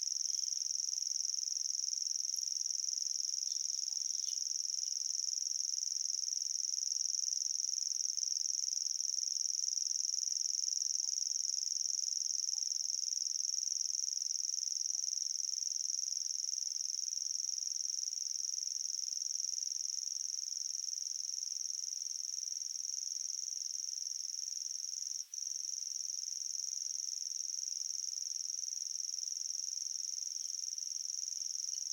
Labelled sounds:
Common Grasshopper Warbler (Locustella naevia)
- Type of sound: song